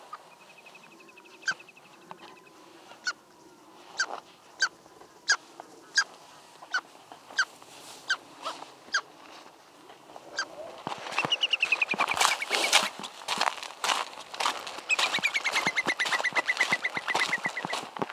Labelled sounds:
Parasitic Jaeger (Stercorarius parasiticus)
- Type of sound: flight call
- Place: Eastern Region, Iceland
- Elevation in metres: 10
- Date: 2018-08-02 20:00